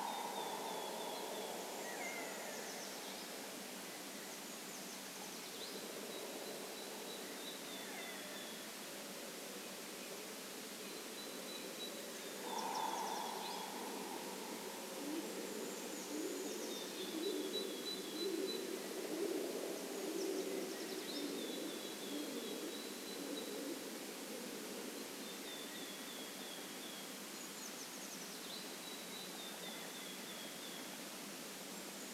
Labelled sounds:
Stock Dove (Columba oenas)